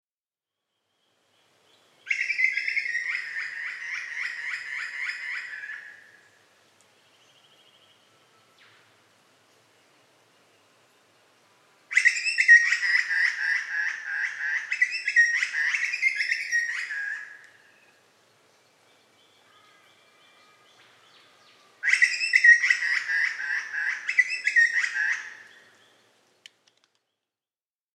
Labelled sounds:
Grey Butcherbird (Cracticus torquatus)
- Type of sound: song
- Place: Royal National Park, New South Wales, Australia
- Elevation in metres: 100
- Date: 2013-04-09 08:30